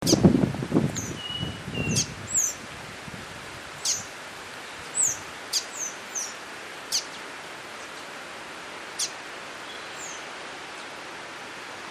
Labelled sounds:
Double-collared Seedeater (Sporophila caerulescens)
- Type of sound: call
- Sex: male
- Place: Terra de Areia, Rio Grande do Sul, Brazil
- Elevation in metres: 20
- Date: 2011-08-04 08:00